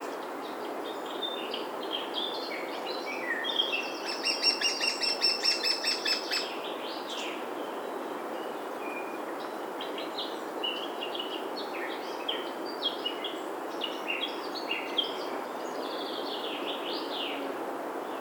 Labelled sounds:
Lesser Spotted Woodpecker (Dryobates minor)
- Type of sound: call, song, song/call
- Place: Siebentischwald, Augsburg, Bavarian Swabia, Bavaria, Germany
- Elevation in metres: 500
- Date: 2014-07-06 11:00